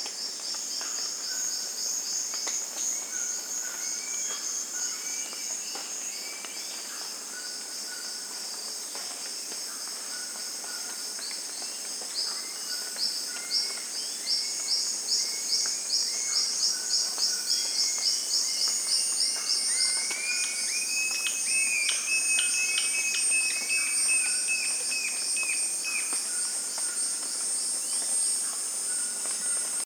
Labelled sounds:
Yellow-billed Jacamar (Galbula albirostris)